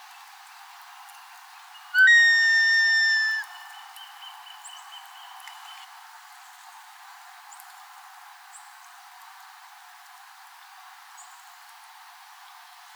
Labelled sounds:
Chaco Eagle (Buteogallus coronatus)
- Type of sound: song